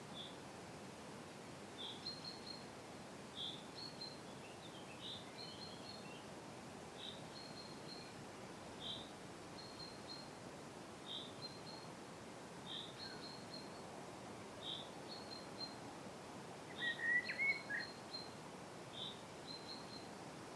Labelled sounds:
Common Chaffinch (Fringilla coelebs)
- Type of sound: call
- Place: Bobingen / Schwettinger -in Bayern, Germany
- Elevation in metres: 516
- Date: 2019-06-03 11:00